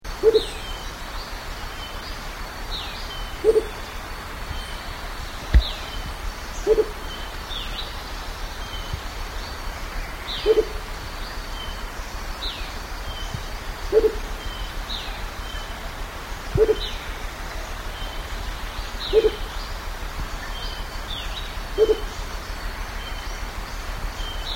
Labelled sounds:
Rufous Motmot (Baryphthengus martii)
- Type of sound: song
- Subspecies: martii
- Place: Serranía Bellavista, La Paz, Bolivia
- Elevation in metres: 1250
- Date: 1997-08-27 06:40
- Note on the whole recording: At 1250 m